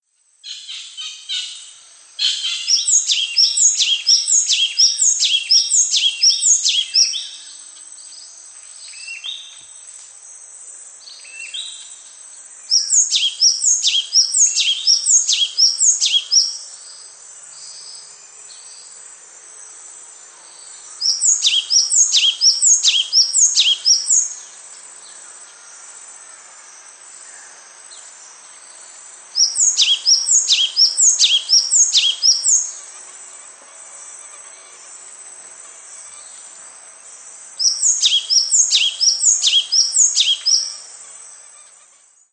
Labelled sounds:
Cinereous Tit (Parus cinereus)
- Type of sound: song
- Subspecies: ambiguus
- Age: adult
- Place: Kuala Selangor Nature Park (near Kuala Selangor), Selangor, Malaysia
- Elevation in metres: 10
- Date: 2019-12-24 17:00